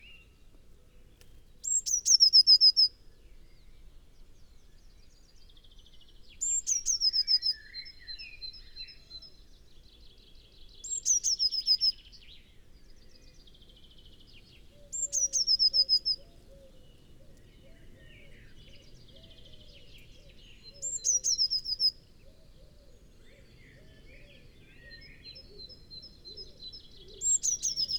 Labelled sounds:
Eurasian Blue Tit (Cyanistes caeruleus)
- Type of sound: song
- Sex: male
- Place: Ryedale District (near Helperthorpe), North Yorkshire, England, United Kingdom
- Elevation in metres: 80
- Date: 2015-05-12 05:12